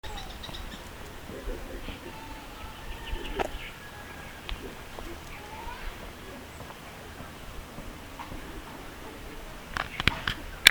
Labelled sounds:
Iphis Monarch (Pomarea iphis)
- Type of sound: call
- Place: Vaipaee, Ua Huka, Marquesas Is., French Polynesia, France
- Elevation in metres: 200
- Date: 2011-02-11 16:00